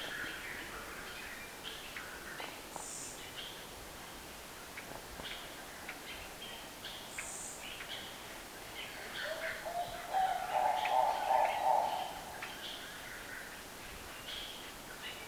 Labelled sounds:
Livingstone's Turaco (Tauraco livingstonii)
- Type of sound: song